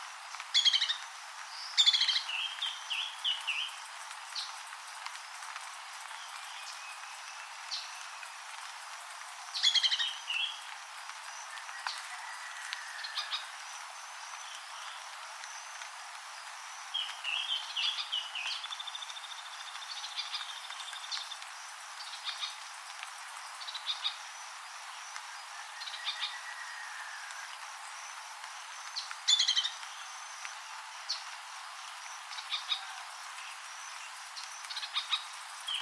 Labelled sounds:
Fork-tailed Tody-Tyrant (Hemitriccus furcatus)
- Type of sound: call
- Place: Paraty, Rio de Janeiro, Brazil
- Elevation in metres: 30
- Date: 2015-12-10 16:00